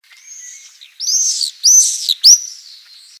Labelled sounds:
Pallid Swift (Apus pallidus)
- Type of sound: call
- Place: Brač, Loziska, Harbour, Croatia
- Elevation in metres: 100
- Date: 2019-06-17 13:45